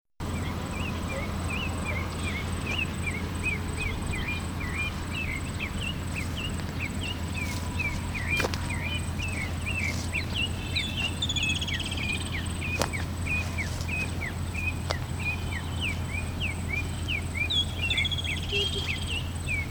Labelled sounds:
African Thrush (Turdus pelios)
- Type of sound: song
- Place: University Campus, Maiduguri, Borno, Nigeria
- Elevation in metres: 340
- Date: 2020-08-07 17:00